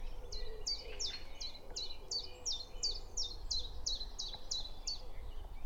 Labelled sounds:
Common Chiffchaff (Phylloscopus collybita)
- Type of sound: song
- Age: adult
- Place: Five Mile Point, Ireland
- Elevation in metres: 0
- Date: 2021-06-01 08:00